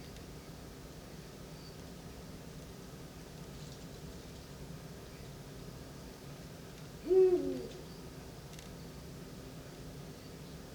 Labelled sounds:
Eurasian Eagle-Owl (Bubo bubo)
- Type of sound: song